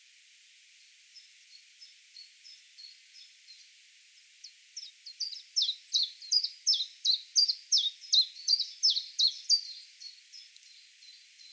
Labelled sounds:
Common Chiffchaff (Phylloscopus collybita)
- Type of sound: song